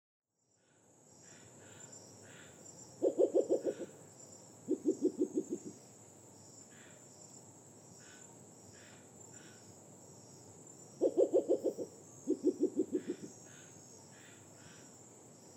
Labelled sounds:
Spectacled Owl (Pulsatrix perspicillata)
- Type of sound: song
- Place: Cayenne, Cayenne, Cayenne, French Guiana
- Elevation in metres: 10
- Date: 2011-05-15 22:02